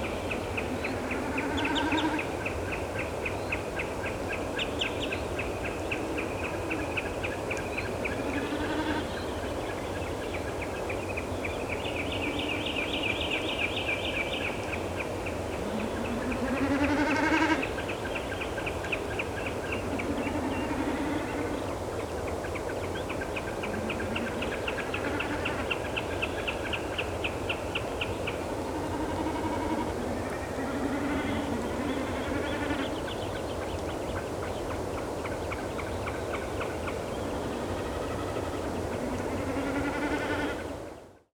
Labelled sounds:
Common Snipe (Gallinago gallinago)